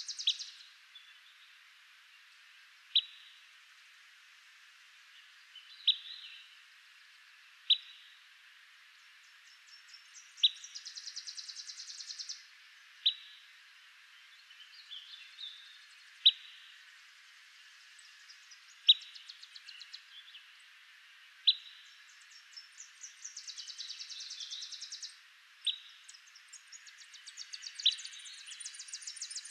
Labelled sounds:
Alder Flycatcher (Empidonax alnorum)
- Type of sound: call